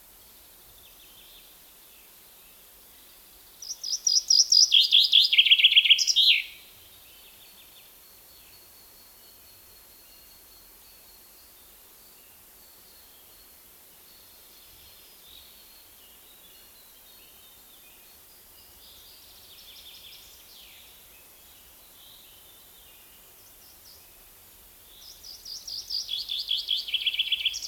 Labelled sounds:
Common Chaffinch (Fringilla coelebs)
- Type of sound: song